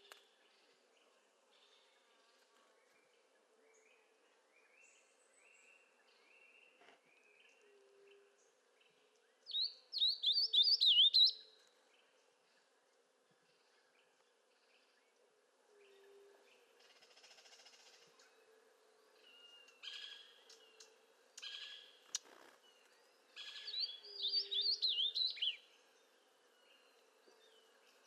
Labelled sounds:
Red-breasted Chat (Granatellus venustus)